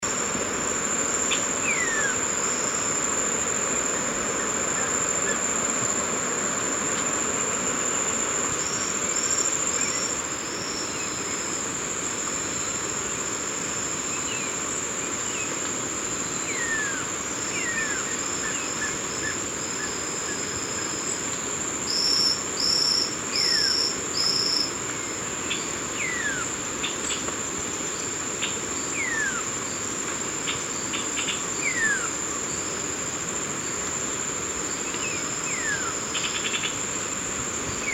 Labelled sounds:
Fasciated Antshrike (Cymbilaimus lineatus)
- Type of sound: call
- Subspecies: fasciatus
- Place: Esmeraldas: 18.5 road km NNW Alto Tambo, Ecuador
- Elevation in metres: 450
- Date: 1991-11-24